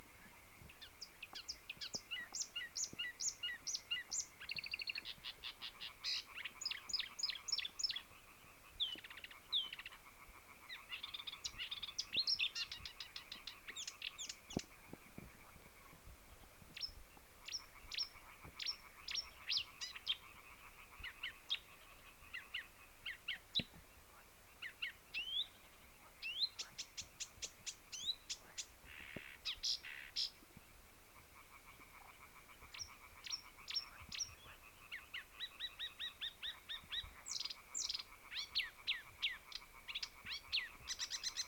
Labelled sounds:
Marsh Warbler (Acrocephalus palustris)
- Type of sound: song
- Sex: male
- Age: adult
- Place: Arrondissement d'Abbeville (near Ponthoile), Somme, Hauts-de-France, France
- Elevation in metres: 10
- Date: 2021-06-04 00:37